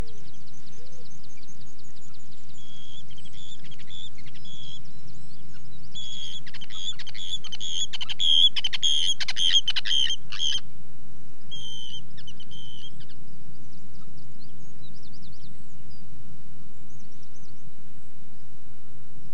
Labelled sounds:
Arctic Tern (Sterna paradisaea)
- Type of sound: flight call
- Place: Carne, Wexford, County Wexford, Ireland
- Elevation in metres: 0
- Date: 2022-06-29 07:30